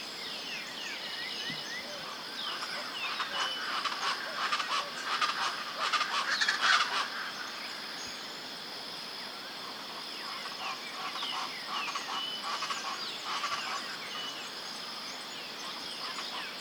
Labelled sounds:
Speckled Chachalaca (Ortalis guttata)